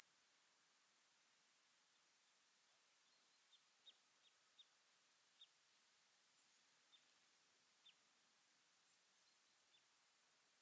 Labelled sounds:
Parrot Crossbill (Loxia pytyopsittacus)
- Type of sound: flight call
- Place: Leersum, Utrechtse Heuvelrug, Utrecht, Netherlands
- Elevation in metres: 10
- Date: 2022-10-22 10:30